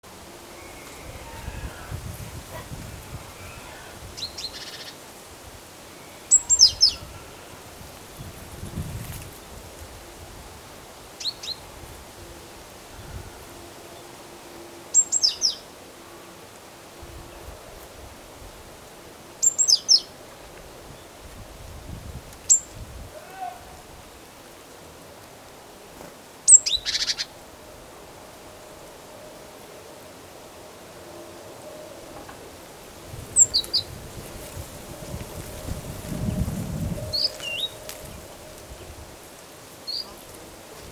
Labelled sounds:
Great Tit (Parus major)
- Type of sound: call
- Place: Kharabalinskiy rayon, Astrakhanskaya oblast', Russian Federation
- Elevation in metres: -20
- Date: 2016-10-15 08:00